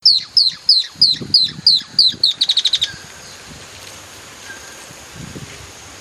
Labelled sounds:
Scaled Spinetail (Cranioleuca muelleri)
- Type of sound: song
- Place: Macapá, Amapá, Brazil
- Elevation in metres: 10
- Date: 2011-06-25 09:00